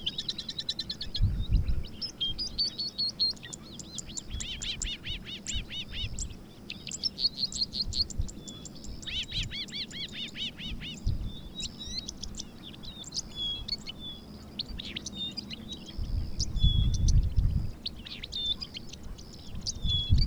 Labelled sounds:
Melodious Lark (Mirafra cheniana)